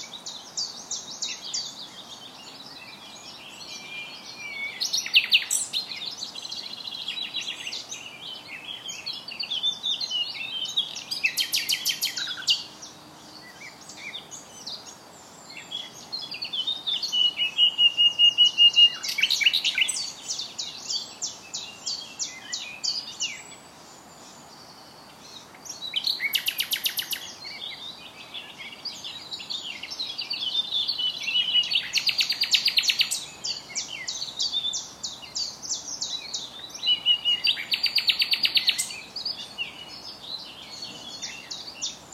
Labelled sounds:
Common Nightingale (Luscinia megarhynchos)
- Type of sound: song